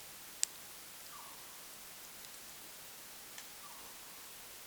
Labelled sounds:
Boreal Owl (Aegolius funereus)
- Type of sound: alarm call, sharp alarm calls
- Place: Grande-Rivière Château, Jura, Bourgogne-Franche-Comté, France
- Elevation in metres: 1100
- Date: 2021-04-10 07:00